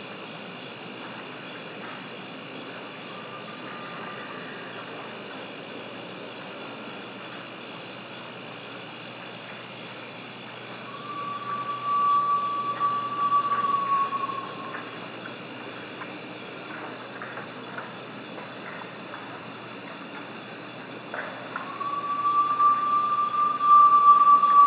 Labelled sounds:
Philippine Megapode (Megapodius cumingii)
- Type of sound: song